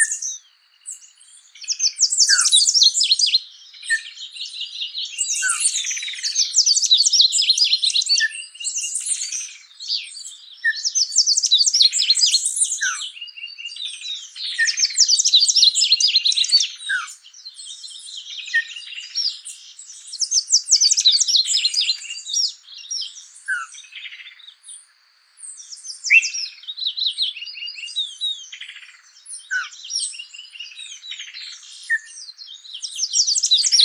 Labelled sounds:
Black-striped Sparrow (Arremonops conirostris)
- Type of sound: song